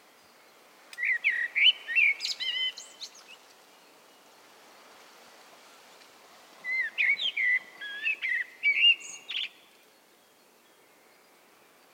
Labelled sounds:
Common Blackbird (Turdus merula)
- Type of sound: song